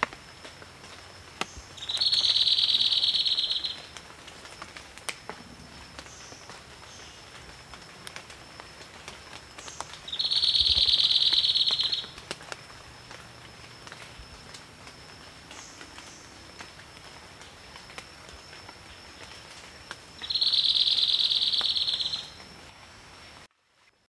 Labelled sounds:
Scalloped Antbird (Myrmoderus ruficauda)
- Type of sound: song